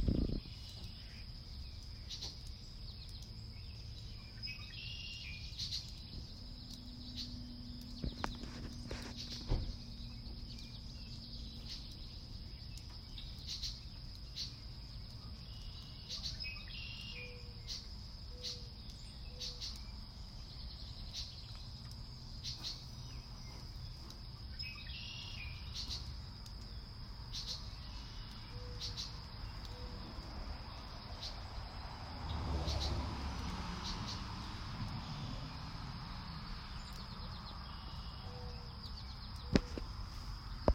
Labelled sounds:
Red-winged Blackbird (Agelaius phoeniceus)
- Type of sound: song